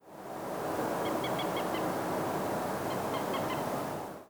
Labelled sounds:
Common Moorhen (Gallinula chloropus)
- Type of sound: call, nocturnal flight call
- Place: Monument A Georges Brugmann (near Jette), Bruxelles, Belgium
- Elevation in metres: 40
- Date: 2021-04-09 01:30